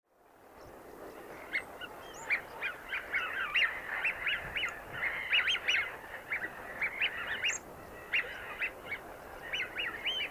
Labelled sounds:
Eurasian Wigeon (Mareca penelope)
- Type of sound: song
- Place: Giske, Møre og Romsdal, Norway
- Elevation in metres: 0
- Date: 2013-03-20 11:30